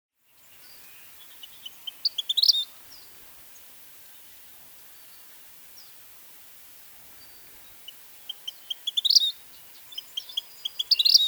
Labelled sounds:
Vermilion Flycatcher (Pyrocephalus obscurus)
- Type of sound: song
- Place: Cattle Call Park, Brawley, Imperial County, California, United States
- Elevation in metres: -50
- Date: 2021-04-19 11:07